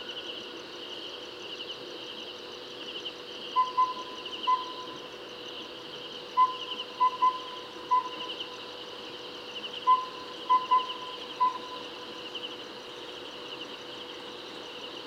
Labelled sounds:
Collared Owlet (Taenioptynx brodiei)
- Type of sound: song